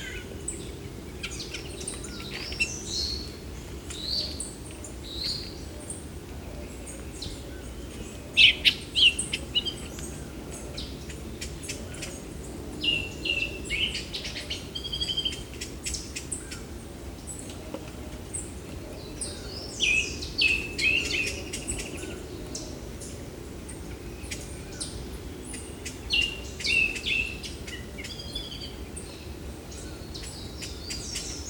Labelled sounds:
Red-crowned Ant Tanager (Habia rubica)
- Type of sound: call